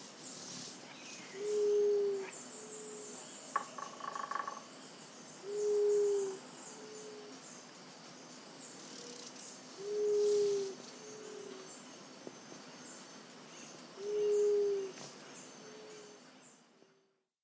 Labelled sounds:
Grey-fronted Dove (Leptotila rufaxilla)
- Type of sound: song
- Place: Reserva Ecológica de Guapi Açu (REGUA), RJ, Brazil
- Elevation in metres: 30
- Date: 2015-08-30 09:00